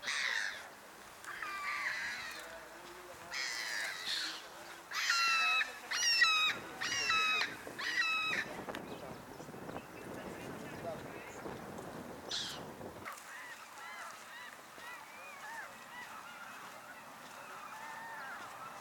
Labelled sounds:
Black-headed Gull (Chroicocephalus ridibundus)
- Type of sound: call